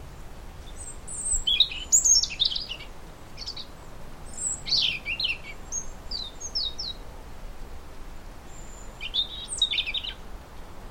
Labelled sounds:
European Robin (Erithacus rubecula)